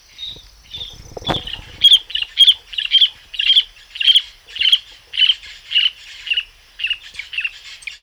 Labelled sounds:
Orange-breasted Thornbird (Phacellodomus ferrugineigula)
- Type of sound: song
- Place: Biritiba-Mirim, São Paulo, Brazil
- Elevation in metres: 750
- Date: 2015-03-21 14:30